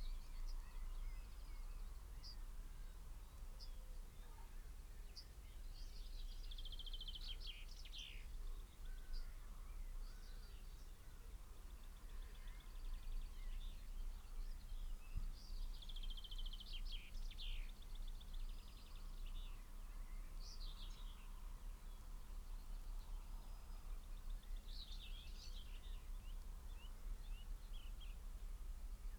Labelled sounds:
Common Whitethroat (Curruca communis)
- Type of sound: song